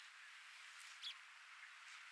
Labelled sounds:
Richard's Pipit (Anthus richardi)
- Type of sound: call, flight call
- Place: Bensersiel East (near Esens), Niedersachsen, Germany
- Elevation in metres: 0
- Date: 2021-11-20 11:46